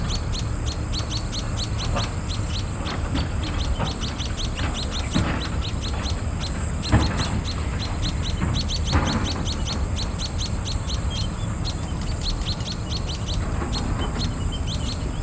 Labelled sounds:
White-headed Munia (Lonchura maja)
- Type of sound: begging call, call
- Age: adult
- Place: Choa Chu Kang Cemetery, Singapore
- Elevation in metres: 10
- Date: 2021-08-07 09:17
- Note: Juveniles begging for food from adult